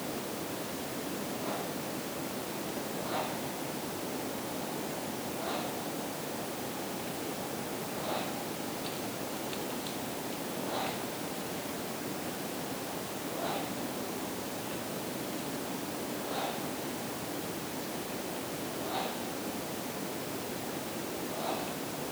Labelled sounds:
Ural Owl (Strix uralensis)